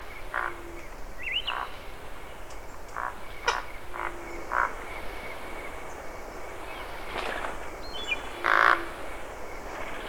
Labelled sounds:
White-throated Toucanet (Aulacorhynchus albivitta)
- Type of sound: call
- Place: Yacambu NP, Lara, Venezuela
- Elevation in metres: 1300
- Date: 1997-03-08 09:00
- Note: ID certainty 100%. (Archiv. tape 54 side A track 25 seq. A)